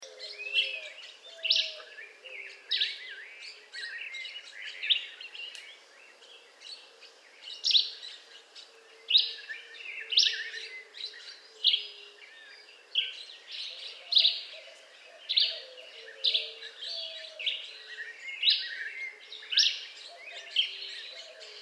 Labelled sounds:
Yellow-green Vireo (Vireo flavoviridis)
- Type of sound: song
- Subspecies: hypoleucus
- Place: Arroyo La Aduana, Álamos, Sonora, Mexico
- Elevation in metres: 600
- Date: 2019-07-23 08:11
- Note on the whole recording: individual no 4 recorded on this date